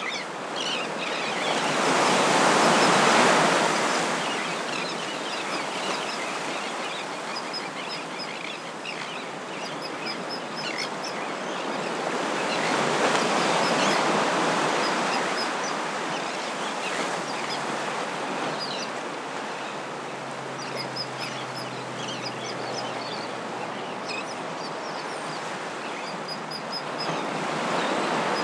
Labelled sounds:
Elegant Tern (Thalasseus elegans)
- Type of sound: call